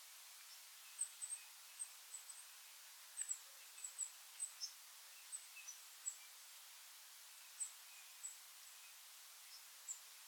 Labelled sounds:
White-throated Dipper (Cinclus cinclus)
- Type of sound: call
- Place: Övre Föret, Uppsala, Uppsala län, Sweden
- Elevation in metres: 0
- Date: 2020-11-07 08:30